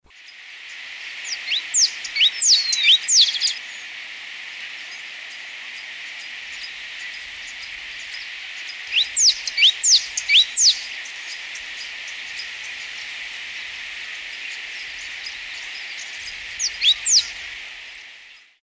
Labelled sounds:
Blue-and-yellow Tanager (Rauenia bonariensis)
- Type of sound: song
- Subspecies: darwinii
- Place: Pichincha: W of Papallacta Pass, Ecuador
- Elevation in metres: 3000